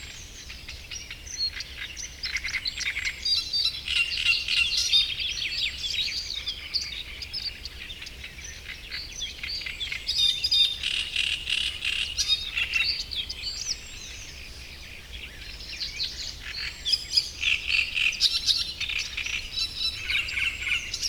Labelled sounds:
Great Reed Warbler (Acrocephalus arundinaceus)
- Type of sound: song